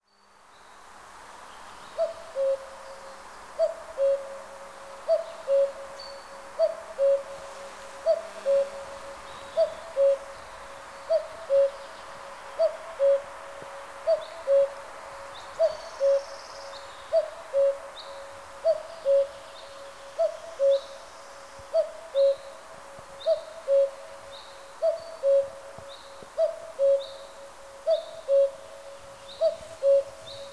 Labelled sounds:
Common Cuckoo (Cuculus canorus)
- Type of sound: song
- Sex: male
- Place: Punkaharju, Savonlinna, Southern Savonia, Finland
- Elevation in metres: 90
- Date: 2018-06-09 07:05